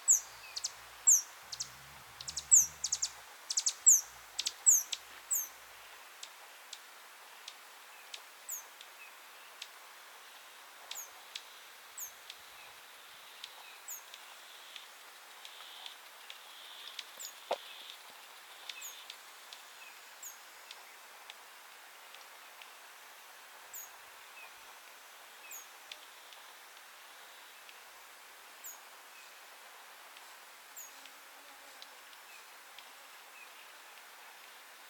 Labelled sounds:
Horned Sungem (Heliactin bilophus)